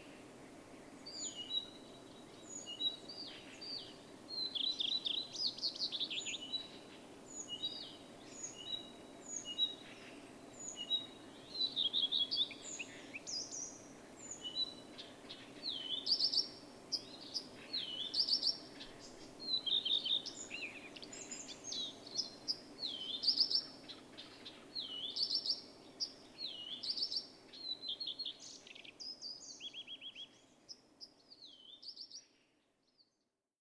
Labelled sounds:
Blyth's Reed Warbler (Acrocephalus dumetorum)